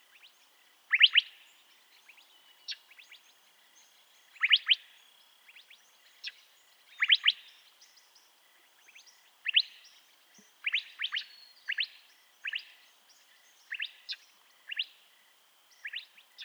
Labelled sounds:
Curve-billed Thrasher (Toxostoma curvirostre)
- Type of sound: call